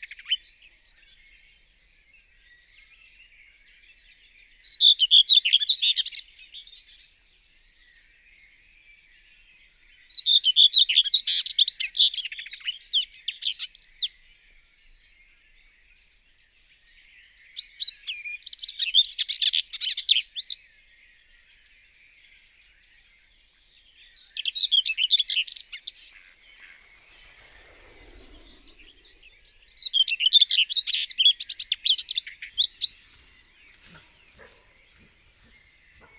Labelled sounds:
Common Whitethroat (Curruca communis)